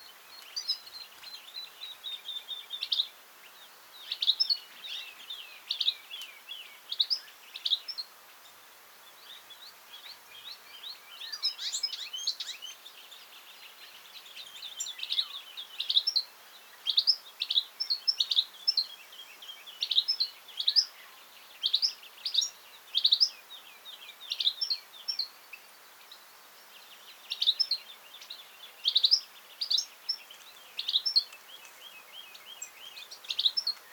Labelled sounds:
European Goldfinch (Carduelis carduelis)